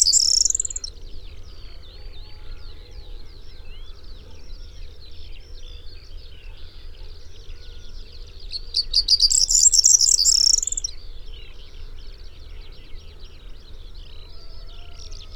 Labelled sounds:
Corn Bunting (Emberiza calandra)
- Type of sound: song